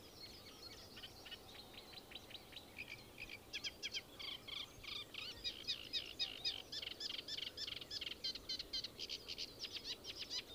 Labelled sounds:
Eurasian Reed Warbler (Acrocephalus scirpaceus)
- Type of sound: song
- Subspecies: scirpaceus
- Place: Lexmond, Vijfheerenlanden, Zuid-Holland, Netherlands
- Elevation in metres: 0
- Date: 2020-05-21 07:15